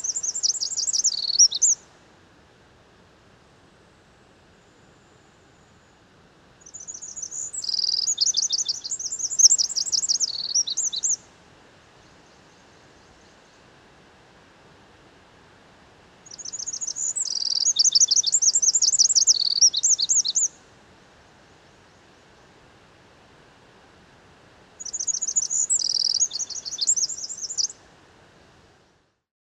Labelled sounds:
Eurasian Wren (Troglodytes troglodytes)